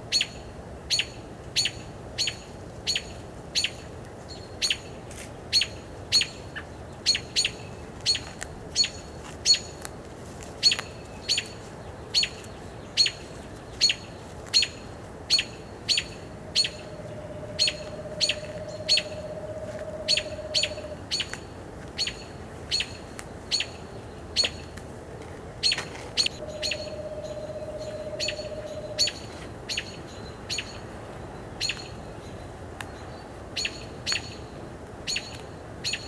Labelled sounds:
Eastern Screech Owl (Megascops asio)
- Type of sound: call